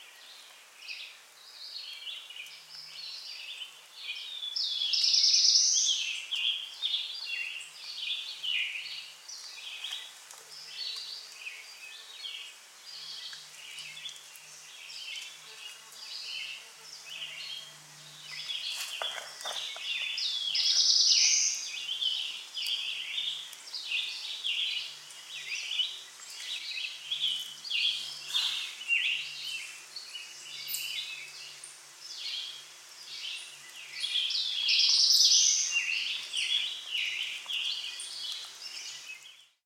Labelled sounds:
Cerulean Warbler (Setophaga cerulea)
- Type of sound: song